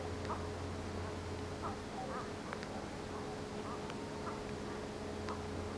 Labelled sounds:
Western Cattle Egret (Bubulcus ibis)
- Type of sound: nocturnal flight call
- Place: Arrondissement de Quimper (near Pont-Croix), Finistère, Bretagne, France
- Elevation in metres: 0
- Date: 2023-12-17 05:30